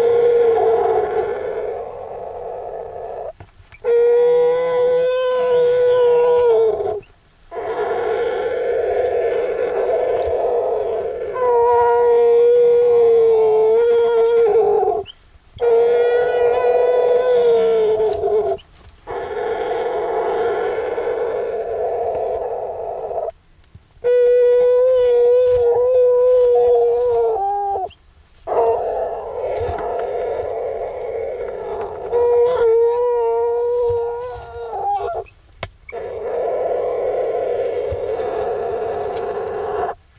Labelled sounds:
Magenta Petrel (Pterodroma magentae)
- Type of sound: duet